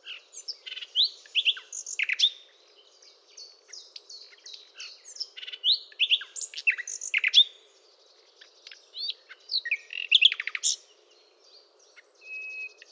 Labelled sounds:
Common Nightingale (Luscinia megarhynchos)
- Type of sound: song